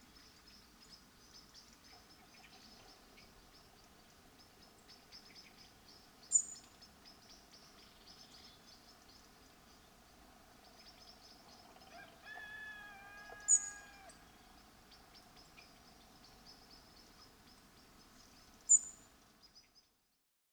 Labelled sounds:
European Robin (Erithacus rubecula)
- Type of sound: call